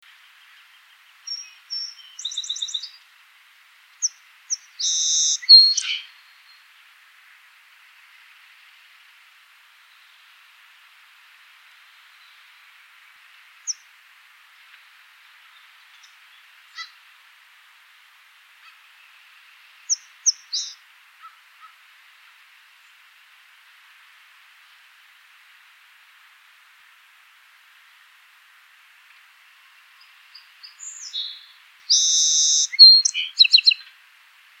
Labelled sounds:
Song Sparrow (Melospiza melodia)
- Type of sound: song
- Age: adult
- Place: Willamette Bluff, North Portland, Multnomah County, Oregon, United States
- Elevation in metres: 50
- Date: 2019-04-15 12:16